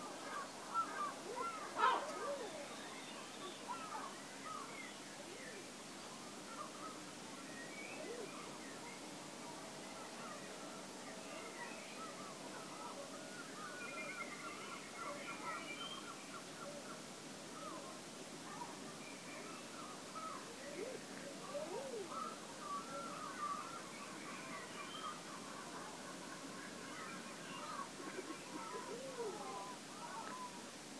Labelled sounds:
Common Eider (Somateria mollissima)
- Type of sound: song
- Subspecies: mollissima
- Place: Knott End-on-Sea, Fylde, Lancashire, England, United Kingdom
- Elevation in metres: 0
- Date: 2019-05-11 04:17